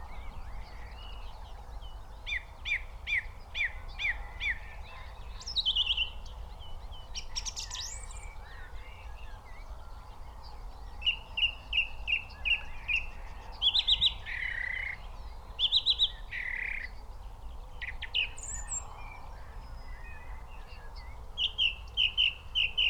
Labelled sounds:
Song Thrush (Turdus philomelos)
- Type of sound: song